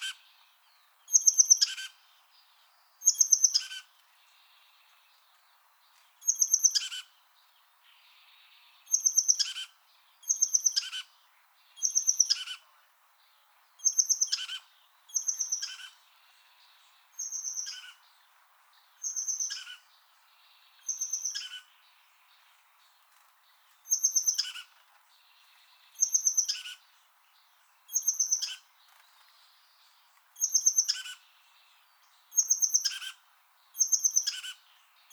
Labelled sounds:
Oak Titmouse (Baeolophus inornatus)